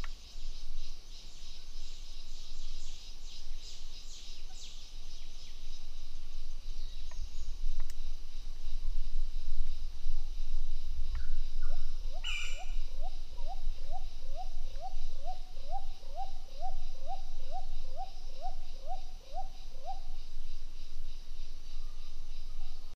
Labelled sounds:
Little Cuckoo-Dove (Macropygia ruficeps)
- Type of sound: song